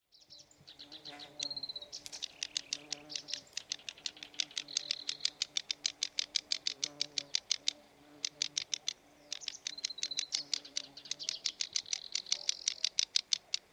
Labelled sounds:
Black-browed Reed Warbler (Acrocephalus bistrigiceps)
- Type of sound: alarm call
- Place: Muraviovka Park, Russian Federation
- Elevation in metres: 120
- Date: 2016-06-09 15:56